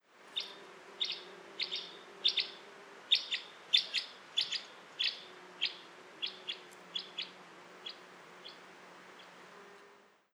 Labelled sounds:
Red Crossbill (Loxia curvirostra)
- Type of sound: call
- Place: Överrödå, Umeå, Västerbottens län, Sweden
- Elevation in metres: 280
- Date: 2021-08-04 18:00